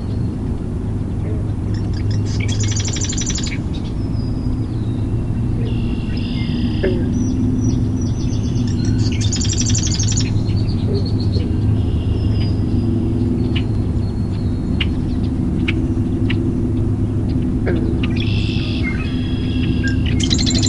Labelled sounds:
Marsh Wren (Cistothorus palustris)
- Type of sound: song